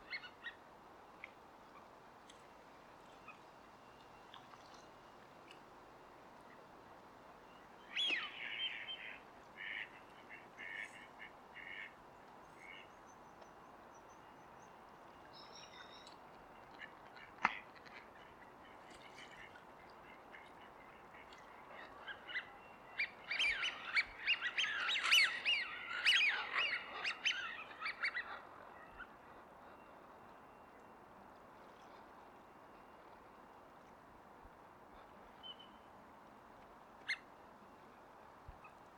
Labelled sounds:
Eurasian Wigeon (Mareca penelope)
- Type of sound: call